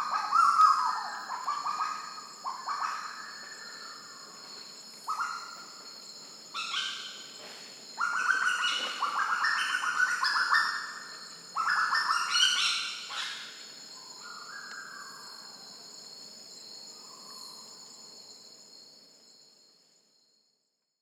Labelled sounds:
Black-billed Koel (Eudynamys melanorhynchus)
- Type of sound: call